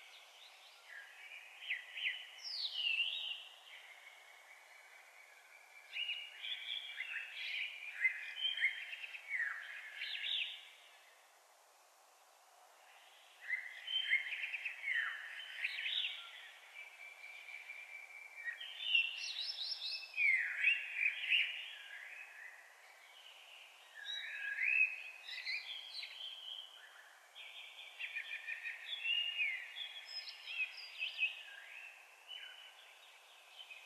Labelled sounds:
Chinese Blackbird (Turdus mandarinus)